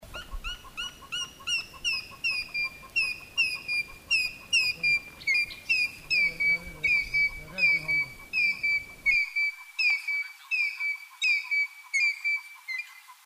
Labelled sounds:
African Grey Hornbill (Lophoceros nasutus)
- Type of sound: song
- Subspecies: nasutus
- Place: Shai Hills, Ghana
- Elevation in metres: 80
- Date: 2012-02-23 09:00